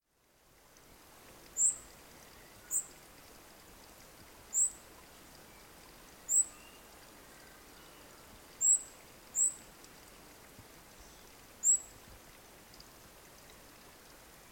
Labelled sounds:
Goldcrest (Regulus regulus)
- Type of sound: call
- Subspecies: azoricus
- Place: Azores, Portugal
- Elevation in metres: 700
- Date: 2015-07-04 18:30
- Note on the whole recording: An adult catching insects in a Cryptomeria tree